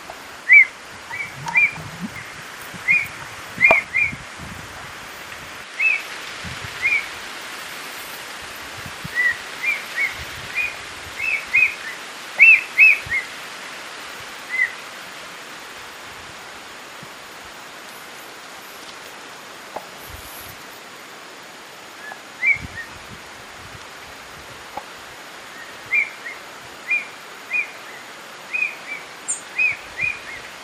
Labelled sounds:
Ornate Hawk-Eagle (Spizaetus ornatus)
- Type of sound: flight call, song
- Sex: male
- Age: adult
- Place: Santa Rita do Novo Destino, Goiás, Chácara Jayrson, Brazil
- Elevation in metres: 500
- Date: 2022-04-28 8:21